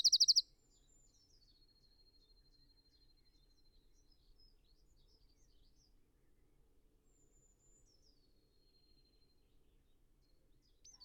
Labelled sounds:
Eurasian Wren (Troglodytes troglodytes)
- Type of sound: song